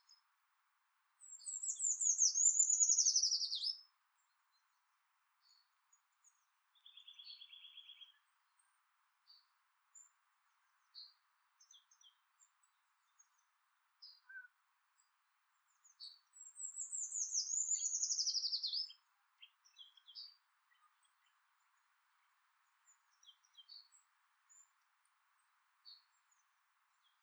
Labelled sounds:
Eurasian Treecreeper (Certhia familiaris)
- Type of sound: song
- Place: Dahme-Spreewald (near Heidesee), Brandenburg, Germany
- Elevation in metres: 40
- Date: 2020-02-24 07:42